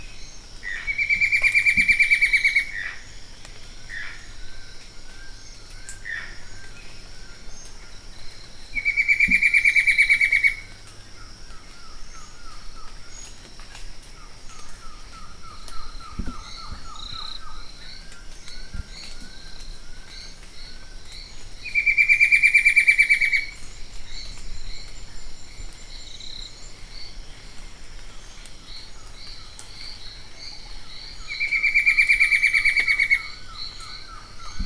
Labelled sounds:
Tapajos Fire-eye (Pyriglena similis)
- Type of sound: song
- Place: Vitória do Xingu, Pará, Brazil
- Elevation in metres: 130
- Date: 2021-11-07 08:00